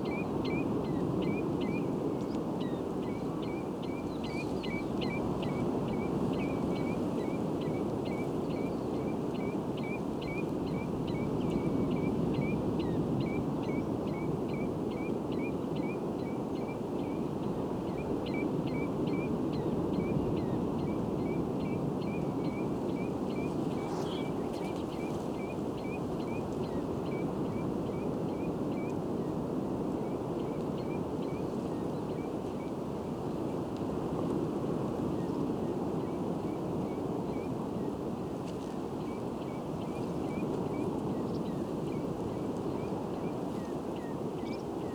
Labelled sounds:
Common Redshank (Tringa totanus)